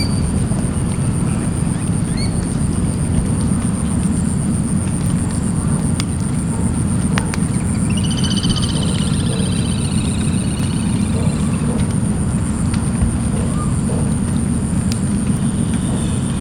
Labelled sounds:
Little Grebe (Tachybaptus ruficollis)
- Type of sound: call